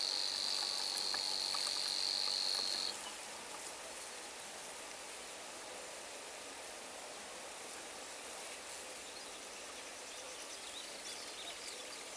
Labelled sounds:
Savi's Warbler (Locustella luscinioides)